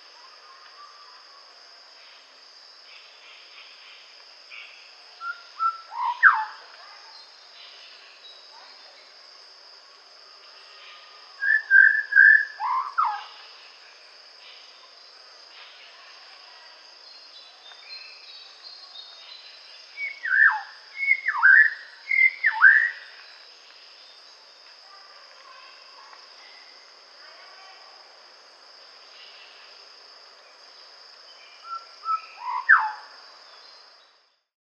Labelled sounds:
Andaman Shama (Copsychus albiventris)
- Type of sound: song